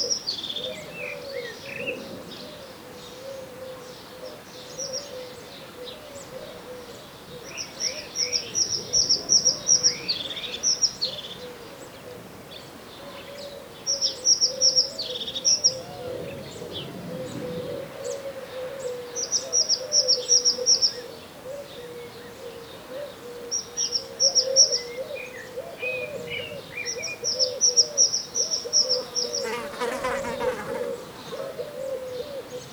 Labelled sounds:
European Crested Tit (Lophophanes cristatus)
- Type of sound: song